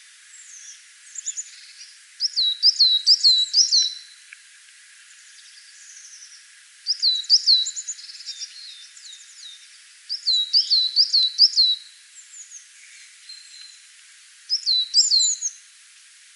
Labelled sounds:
Coal Tit (Periparus ater)
- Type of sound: song